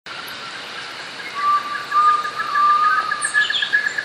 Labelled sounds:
Undulated Tinamou (Crypturellus undulatus)
- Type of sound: song
- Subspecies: vermiculatus
- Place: Nerópolis, Goiás-Fundação Paulo de Tarso, Brazil
- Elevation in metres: 850
- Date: 2017-08-20 08:28